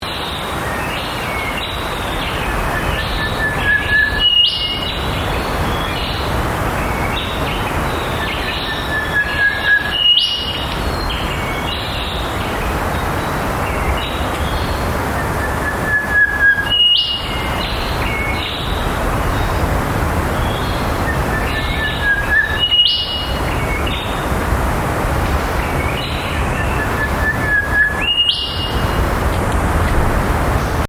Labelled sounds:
Mangrove Whistler (Pachycephala cinerea)
- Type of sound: song
- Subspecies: butaloides
- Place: Panaitan I, Banten, Java, Indonesia
- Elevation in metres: 0
- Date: 1986-06-26 10:35